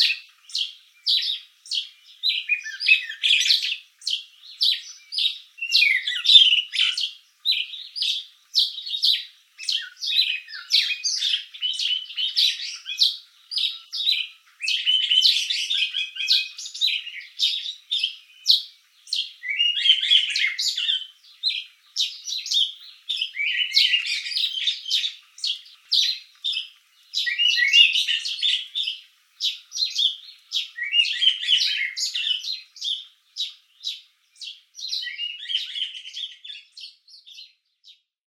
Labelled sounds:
Cape Sparrow (Passer melanurus)
- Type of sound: call